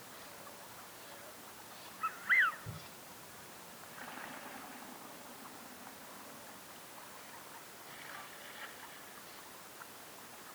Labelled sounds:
Eurasian Wigeon (Mareca penelope)
- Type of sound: call